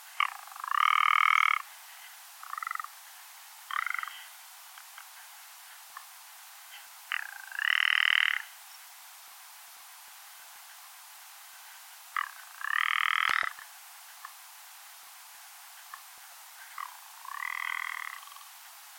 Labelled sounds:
Rock Ptarmigan (Lagopus muta)
- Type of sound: song
- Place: Highland, Scotland, United Kingdom
- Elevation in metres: 900
- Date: 2016-05-12 12:00